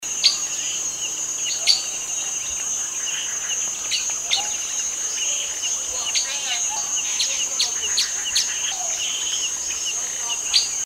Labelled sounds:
Black-necked Weaver (Ploceus nigricollis)
- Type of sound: call
- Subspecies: brachypterus
- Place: Mankon Sacred Forest, Mankon, Cameroon
- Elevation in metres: 1225
- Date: 2012-04-03